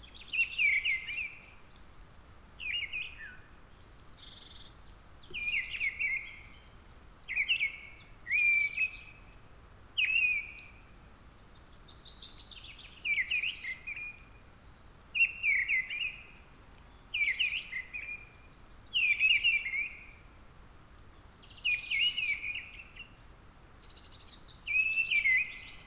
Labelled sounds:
Mistle Thrush (Turdus viscivorus)
- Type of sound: song